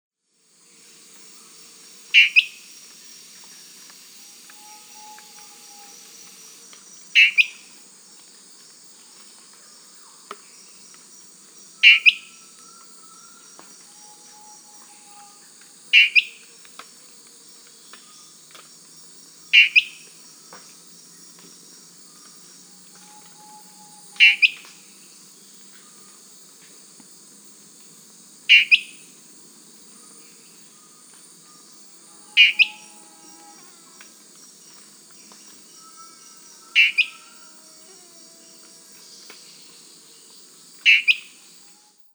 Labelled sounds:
Dwarf Tyrant-Manakin (Tyranneutes stolzmanni)
- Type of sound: song
- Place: Yasuní Research Station, Parque Nacional Yasuní, Orellana, Ecuador
- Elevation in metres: 280
- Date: 2011-01-07 7:40